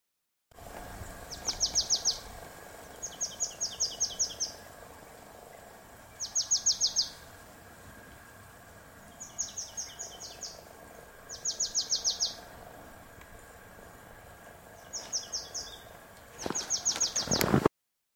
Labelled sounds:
Marsh Tit (Poecile palustris)
- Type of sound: song
- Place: Quaix-en-Chartreuse, Isère, Rhône-Alpes, France
- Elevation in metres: 750
- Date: 2015-01-01 14:00
- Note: La strophe moins rapide et plus basse qui suit la première (la typique) est très inhabituelle